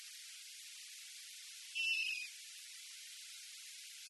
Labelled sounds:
Water Rail (Rallus aquaticus)
- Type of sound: nocturnal flight call
- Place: Bremerhaven, Bremen, Germany
- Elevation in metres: 10
- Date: 2021-06-12 01:00